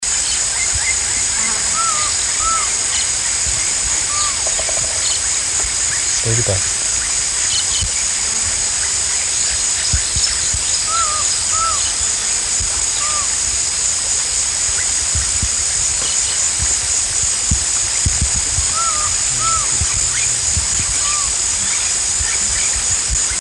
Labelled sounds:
Buckley's Forest Falcon (Micrastur buckleyi)
- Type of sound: song
- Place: Orellana: Añangu, s-bank Río Napo, Ecuador
- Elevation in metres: 230
- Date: 1994-12-29 17:30